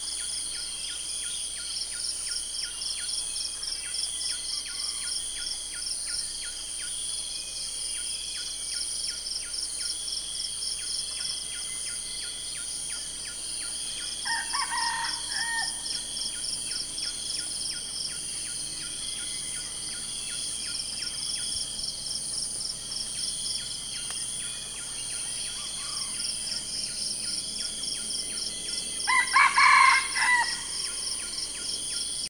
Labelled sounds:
Red Junglefowl (Gallus gallus)
- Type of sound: song